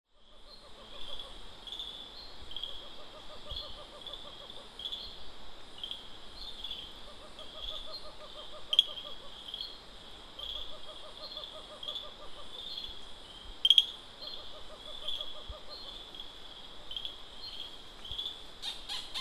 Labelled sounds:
Koepcke's Screech Owl (Megascops koepckeae)
- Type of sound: alarm call, song
- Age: adult
- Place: Finca El Cristal, Cajanuma, Loja, Ecuador
- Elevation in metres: 2000
- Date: 2019-01-07 22:17
- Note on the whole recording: Response of two individuals to playback of the recording: XC413425